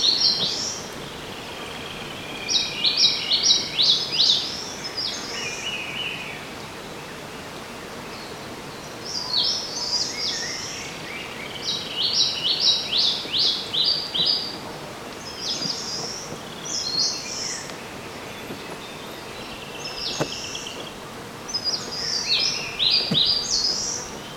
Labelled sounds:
Eastern Crowned Warbler (Phylloscopus coronatus)
- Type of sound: song